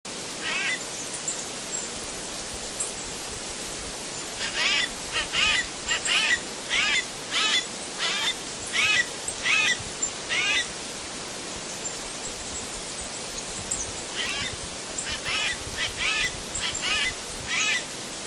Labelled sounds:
Southern Mountain Cacique (Cacicus chrysonotus)
- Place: Esperanza, Manu Road, Cuzco, Peru
- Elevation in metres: 2820
- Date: 2006-04-27 7:30